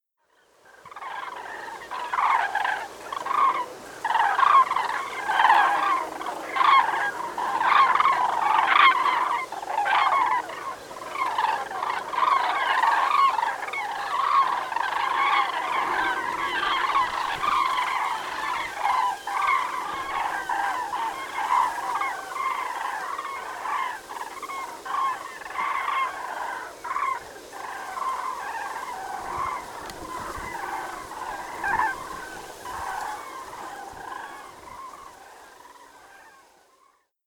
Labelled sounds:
Common Crane (Grus grus)
- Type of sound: flight call
- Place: Argine Agosta, Comacchio, Ferrara, Emilia-Romagna, Italy
- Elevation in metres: 0
- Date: 2013-03-16 15:00